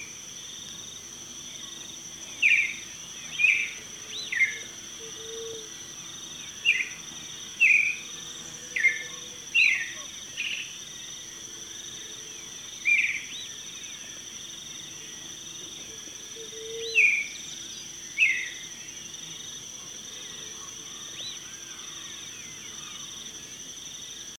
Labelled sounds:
Maranon Thrush (Turdus maranonicus)
- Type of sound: song